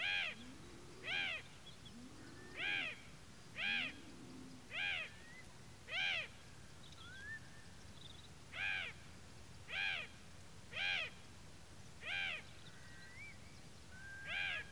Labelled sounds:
Northern Raven (Corvus corax)
- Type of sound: call